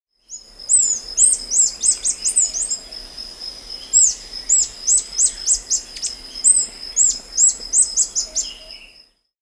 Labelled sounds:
Reddish Hermit (Phaethornis ruber)
- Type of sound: Song
- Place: RPPN Serra Bonita, Camacan, Bahia., Brazil
- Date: 2009-01-22 8:02